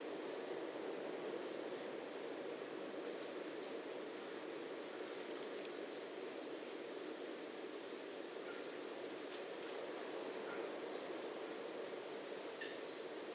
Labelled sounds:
White-breasted Thrasher (Ramphocinclus brachyurus)
- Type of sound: begging call
- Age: juvenile
- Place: near Praslin, St Lucia
- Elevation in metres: 20
- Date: 2005-07-17 07:30
- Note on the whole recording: close begging; recording obtained under govt supervision